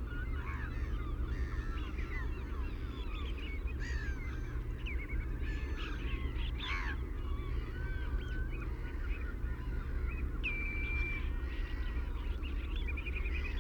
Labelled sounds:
Black-headed Gull (Chroicocephalus ridibundus)